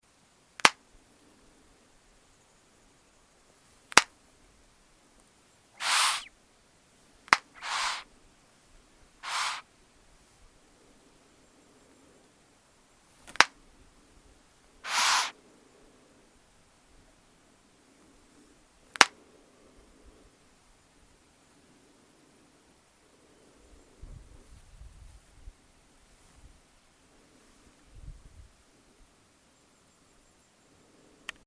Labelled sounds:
Long-eared Owl (Asio otus)
- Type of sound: alarm call
- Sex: male
- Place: Neretas pagasts, Nereta Municipality, Latvia
- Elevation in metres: 100
- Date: 2016-09-04 03:19